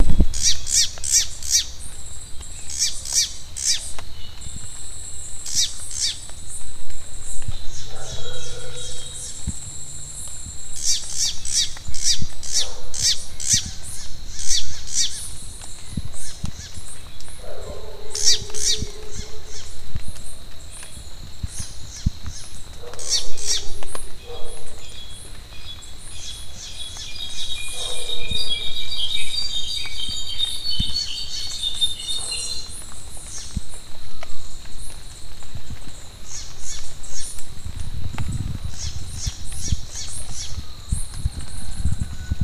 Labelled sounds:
Rufous-browed Wren (Troglodytes rufociliatus)
- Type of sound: call
- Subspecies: rufociliatus
- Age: adult
- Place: Guatemala City, Santa Catarina Pinula, Guatemala
- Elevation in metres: 1900
- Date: 2019-09-22 07:30
- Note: Rufous-browed Wren foraging about 3 meters away from me, in plain sight, in low bushes, calling. A second RBW was foraging in the same way, about 10m away, also calling, apparently responding to the first Wren. When the first Wren saw me, it jumped down closer to the ground and stopped calling; the second Wren called a few more times and then grew silent, too. No modifications made to the recording